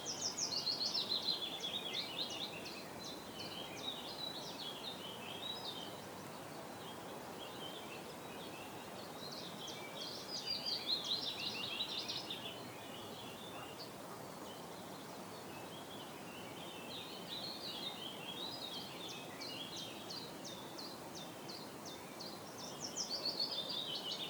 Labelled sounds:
Willow Warbler (Phylloscopus trochilus)
- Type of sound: song